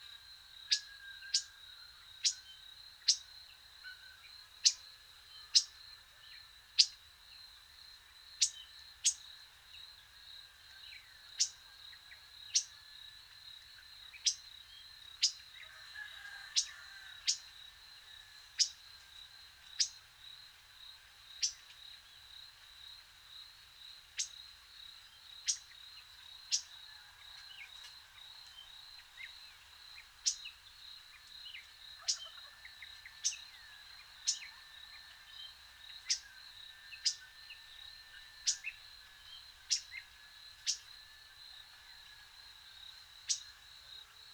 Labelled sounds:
Bewick's Wren (Thryomanes bewickii)
- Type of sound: call